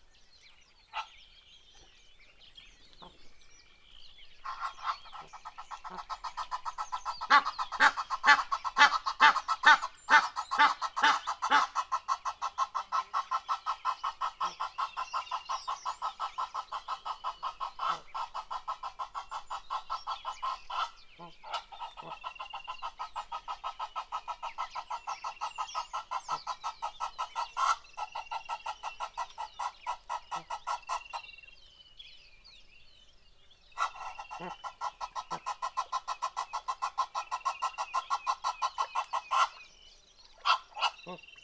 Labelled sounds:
Egyptian Goose (Alopochen aegyptiaca)